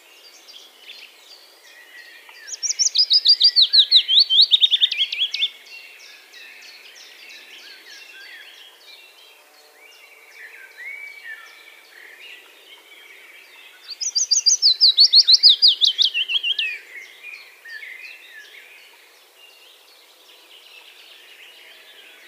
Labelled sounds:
Willow Warbler (Phylloscopus trochilus)
- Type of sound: song